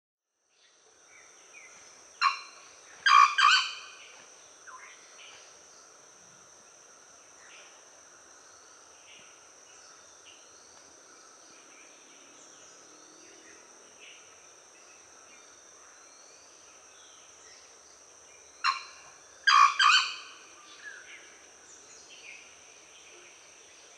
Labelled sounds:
Sri Lanka Junglefowl (Gallus lafayettii)
- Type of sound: song
- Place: Kitulgala tea plantations, Sri Lanka
- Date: 2016-03-22 7:30